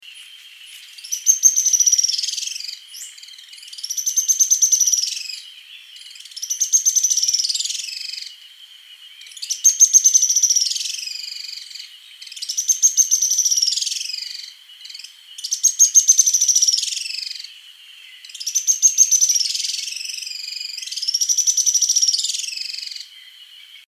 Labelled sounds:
Crested Spinetail (Cranioleuca subcristata)
- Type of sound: song
- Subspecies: subcristata
- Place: San Isidro Tunnel Road, Trujillo, Venezuela
- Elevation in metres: 1200
- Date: 2009-02-10